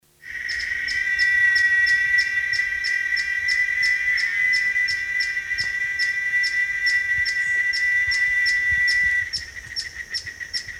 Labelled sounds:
Black-throated Mango (Anthracothorax nigricollis)
- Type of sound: song
- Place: Magdalena: San Lorenzo ridge, Sierra Nevada de Santa Marta, Colombia
- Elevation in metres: 1150
- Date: 2007-02-24 08:25
- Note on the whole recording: Not seen very well and possibly misidentified. At Inga flowers at edge of humid forest with coffee. Krabbe (2008) cut 1. Tape reference: B 66-78, 81-89. Reidentified from Campylopterus phainopeplus to Anthracothorax nigricollis by Andrés M. Cuervo 5 Feb 2023